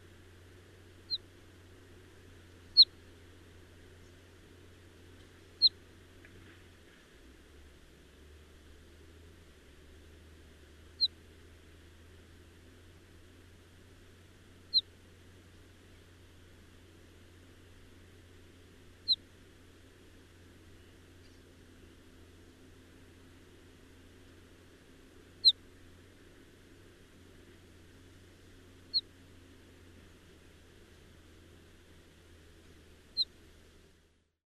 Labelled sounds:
Northern Wheatear (Oenanthe oenanthe)
- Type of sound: call